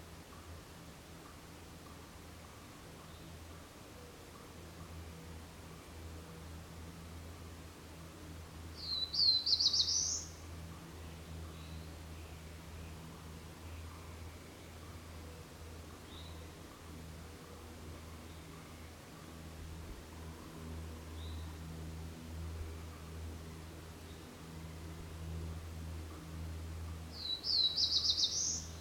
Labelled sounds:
Black-throated Blue Warbler (Setophaga caerulescens)
- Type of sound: song